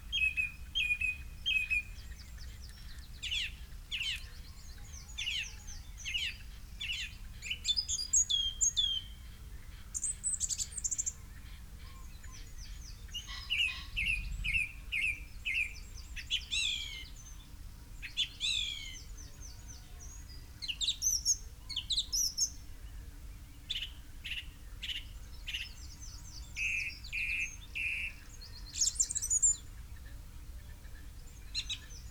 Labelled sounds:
Song Thrush (Turdus philomelos)
- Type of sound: song